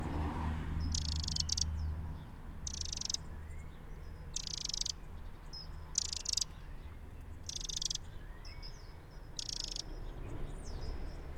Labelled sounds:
Eurasian Wren (Troglodytes troglodytes)
- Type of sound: call
- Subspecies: troglodytes
- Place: Ryedale District (near Helperthorpe), North Yorkshire, England, United Kingdom
- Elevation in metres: 80
- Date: 2019-01-05 07:52